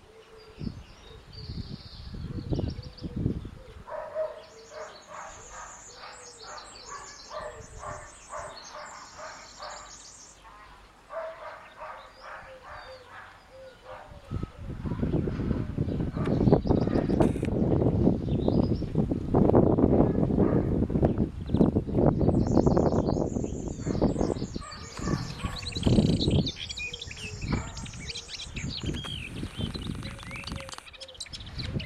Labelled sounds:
Lesser Whitethroat (Curruca curruca)
- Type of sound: song
- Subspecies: curruca
- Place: Toky, Pidvolochys'kyi district, Ternopil's'ka oblast, Ukraine
- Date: 2021-04-28 18:32